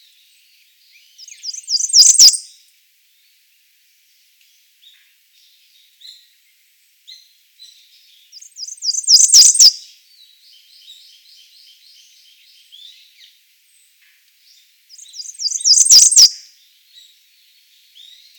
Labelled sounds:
Ijima's Leaf Warbler (Phylloscopus ijimae)